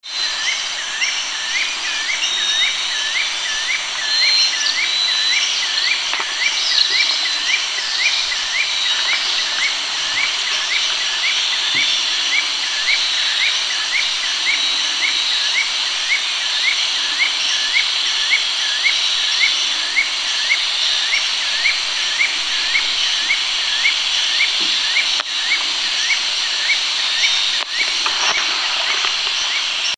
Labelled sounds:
Spotted Puffbird (Bucco tamatia)
- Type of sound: song
- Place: Leticia, Amazonas, Colombia
- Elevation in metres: 80
- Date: 2019-07-19 08:00